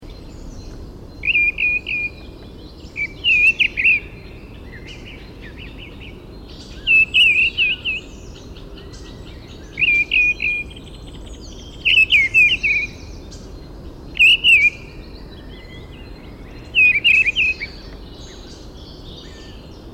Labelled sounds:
Mistle Thrush (Turdus viscivorus)
- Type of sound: song
- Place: Landgoed Twickel Noordelijk deel, Hof van Twente, Overijssel, Netherlands
- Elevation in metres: 20
- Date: 2019-04-20 09:30